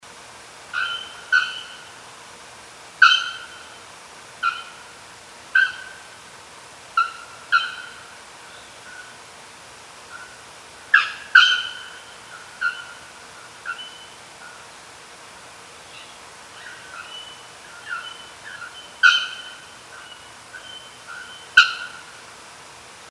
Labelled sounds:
Bare-throated Bellbird (Procnias nudicollis)
- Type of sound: subsong
- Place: Bopiranga, Itanhaém, São Paulo, Brazil
- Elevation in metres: 10
- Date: 1990-01-13 9:00
- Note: Fita K7 01-4